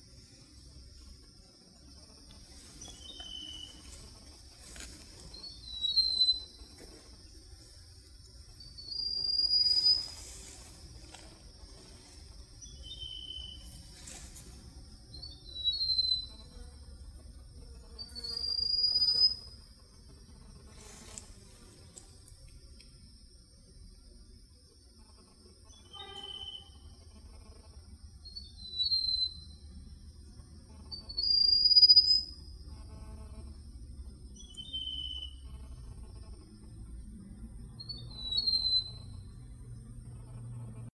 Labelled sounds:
Mountain Tailorbird (Phyllergates cucullatus)
- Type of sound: song